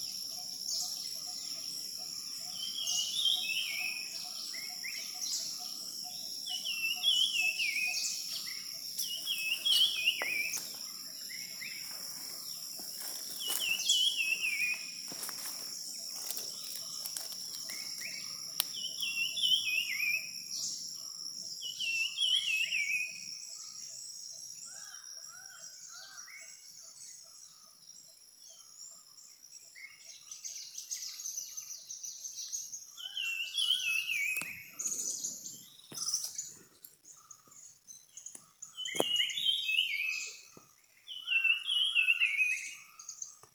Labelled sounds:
Brown-cheeked Fulvetta (Alcippe poioicephala)
- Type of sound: call